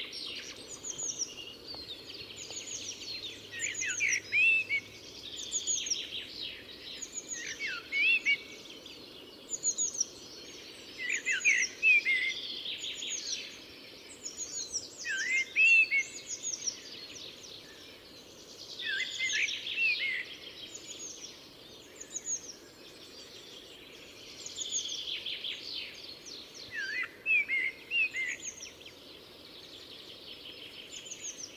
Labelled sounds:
Common Blackbird (Turdus merula)